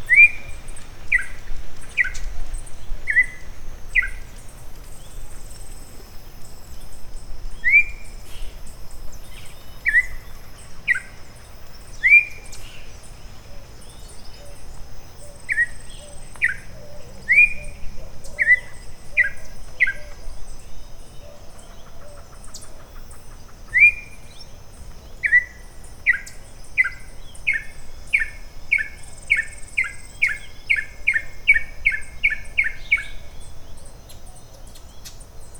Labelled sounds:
Black-striped Sparrow (Arremonops conirostris)
- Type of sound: song